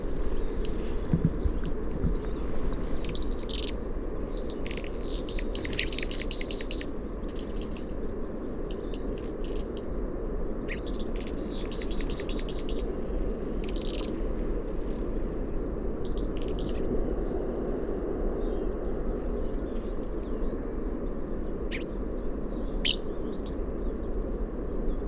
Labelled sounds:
Green-backed Firecrown (Sephanoides sephaniodes)
- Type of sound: flight call, song
- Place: Humedal de Mantagua, Valparaiso, Región de Valparaíso, Chile
- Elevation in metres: 10
- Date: 2023-05-21 08:00